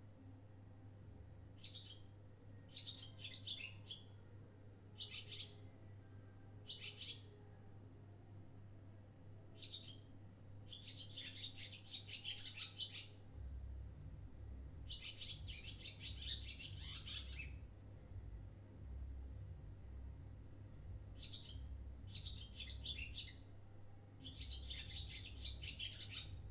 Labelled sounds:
Barn Swallow (Hirundo rustica)
- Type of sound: song